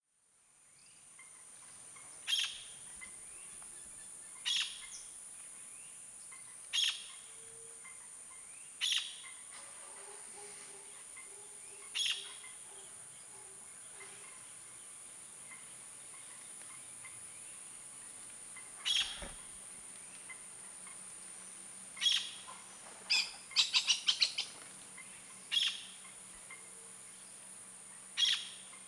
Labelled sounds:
Orange-fronted Parakeet (Eupsittula canicularis)
- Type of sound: call
- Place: Bagaces, Provincia de Guanacaste, Costa Rica
- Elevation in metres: 10
- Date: 2017-11-16 16:30